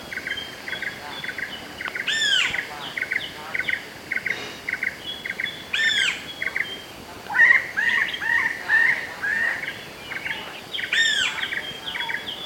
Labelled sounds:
Blue-winged Pitta (Pitta moluccensis)
- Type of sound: call
- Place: Tambon Khlong Kiu, Amphoe Ban Bueng, Chang Wat Chon Buri, Thailand
- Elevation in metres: 100
- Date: 1984-06-29 07:45
- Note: Two in trees and on ground, in deciduous, secondary forest on steep slope. Khao Khieo Wildlife Sanctuary